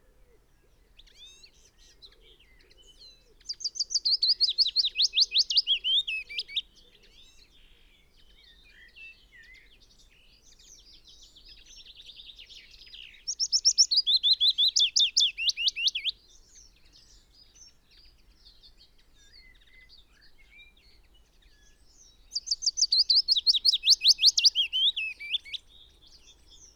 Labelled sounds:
Willow Warbler (Phylloscopus trochilus)
- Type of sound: song